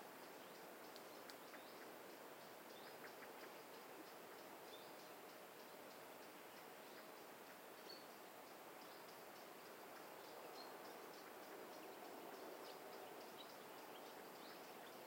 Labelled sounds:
Fieldfare (Turdus pilaris)